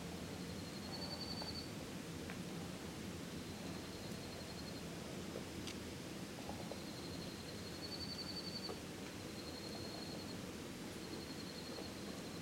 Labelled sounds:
Bronze-winged Courser (Rhinoptilus chalcopterus)
- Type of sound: call